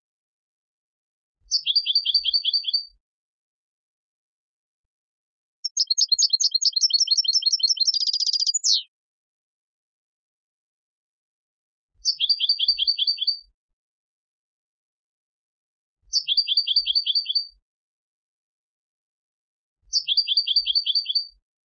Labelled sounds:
European Goldfinch (Carduelis carduelis)
- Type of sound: song